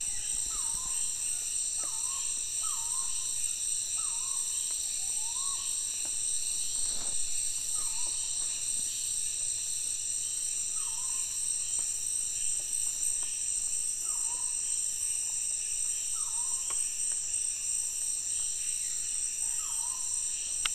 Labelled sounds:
Purple-throated Fruitcrow (Querula purpurata)
- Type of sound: call
- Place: San Vicente, Orellana, Ecuador
- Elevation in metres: 220
- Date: 2014-07-28 17:00